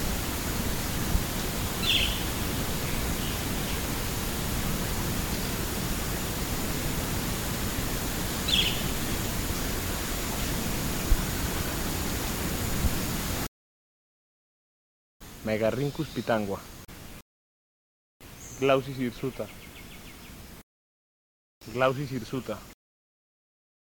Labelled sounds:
Boat-billed Flycatcher (Megarynchus pitangua)